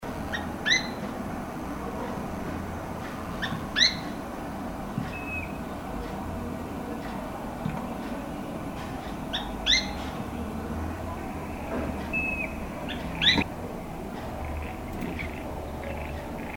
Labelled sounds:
Apurimac Spinetail (Synallaxis courseni)
- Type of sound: song
- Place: Bosque Ampay, Abancay, Apurímac, Peru
- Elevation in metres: 2900
- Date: 2011-11-03 07:48